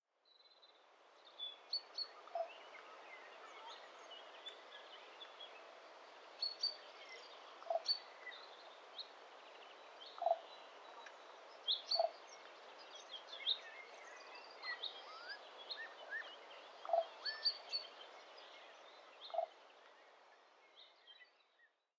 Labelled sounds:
Northern Raven (Corvus corax)
- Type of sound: song
- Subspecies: corax
- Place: Nieuw-Haamstede, Schouwen-Duiveland, Zeeland, Netherlands
- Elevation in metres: 10
- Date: 2020-04-28 19:54